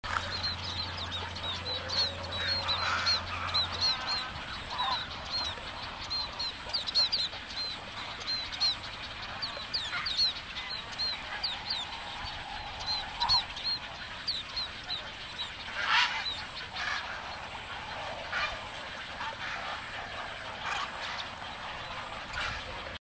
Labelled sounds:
Scaly-breasted Munia (Lonchura punctulata)
- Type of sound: call
- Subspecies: fretensis
- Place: Kinta Wetlands, nr Ipoh, Perak, Malaysia
- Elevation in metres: 20
- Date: 2009-11-23 09:15
- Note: small group feeding in wet grassland